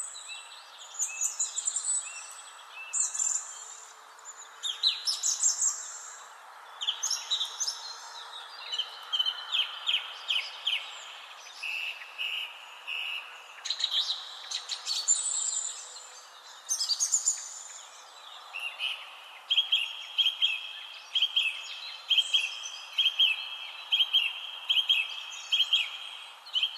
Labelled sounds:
Song Thrush (Turdus philomelos)
- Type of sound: song